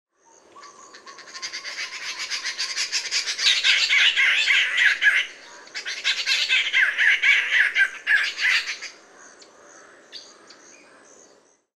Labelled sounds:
Blackcap Babbler (Turdoides reinwardtii)
- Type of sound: song
- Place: Abuko Nature Reserve, Gambia
- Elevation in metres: 10
- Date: 2018-06-19 08:00